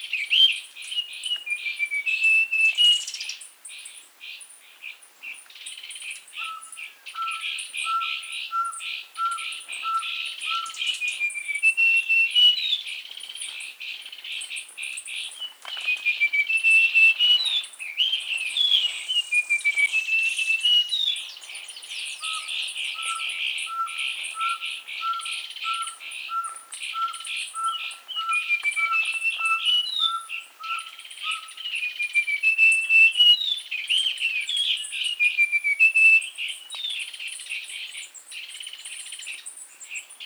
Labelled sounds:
Yungas Pygmy Owl (Glaucidium bolivianum)
- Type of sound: song